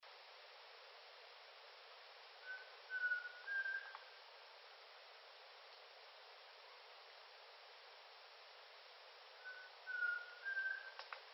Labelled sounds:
Rusty-tinged Antpitta (Grallaria przewalskii)
- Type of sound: song
- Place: La Esperanza-Amazonas, Peru
- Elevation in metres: 2000
- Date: 2010-09-11